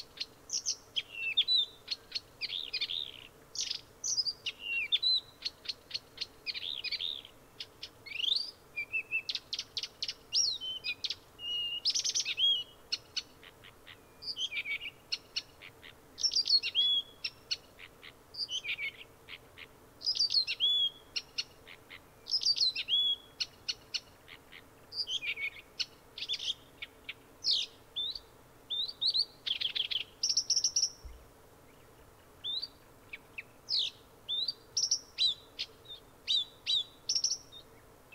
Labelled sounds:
Blyth's Reed Warbler (Acrocephalus dumetorum)